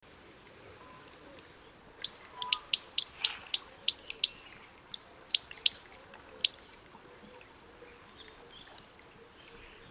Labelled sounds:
African Firefinch (Lagonosticta rubricata)
- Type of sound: call
- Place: Wondo Genet, Ethiopia
- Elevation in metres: 1900
- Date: 2014-12-30 07:15
- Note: calls from a male bird perched hidden low in a dense bush at the edge of primary forest